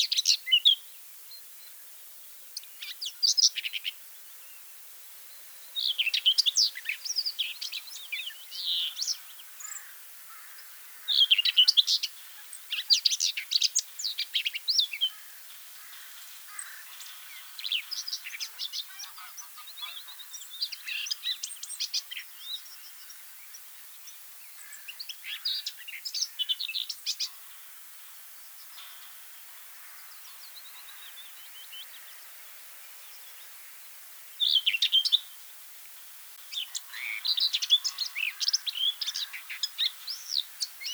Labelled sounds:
Common Whitethroat (Curruca communis)